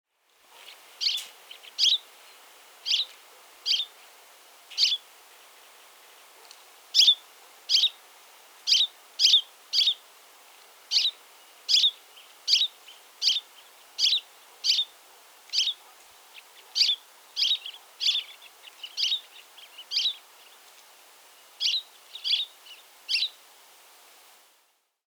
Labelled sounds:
Plain Mountain Finch (Leucosticte nemoricola)
- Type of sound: call
- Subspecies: altaica
- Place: Between Observatory and Kosmostansia, Ile-Alatau NP, Almaty, Kazakhstan
- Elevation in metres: 2900
- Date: 2013-07-16 06:00
- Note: Call of ind perched